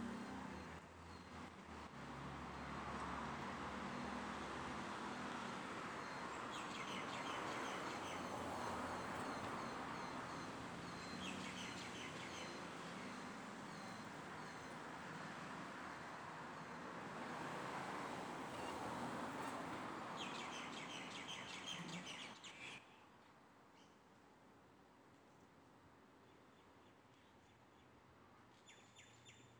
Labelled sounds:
Common Myna (Acridotheres tristis)
- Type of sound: song